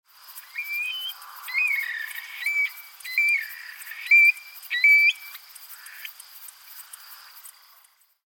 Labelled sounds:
Eurasian Stone-curlew (Burhinus oedicnemus)
- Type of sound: song
- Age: adult
- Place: Pag (near Kolan), Općina Pag, Zadarska županija, Croatia
- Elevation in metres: 110
- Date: 2021-08-16 06:00